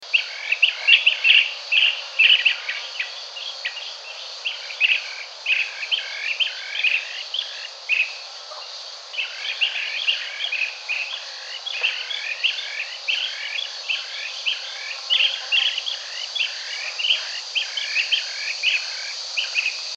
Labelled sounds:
Rainbow Bee-eater (Merops ornatus)
- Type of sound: call, flight call
- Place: Gunung Rinjani, above Senaru, Lombok, West Nusa Tenggara, Indonesia
- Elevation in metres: 600
- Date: 2012-11-14 13:54
- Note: 5-8 birds in a clearing in gardens near the forest, at least one bird feeding a fully grown young, suggesting locally bred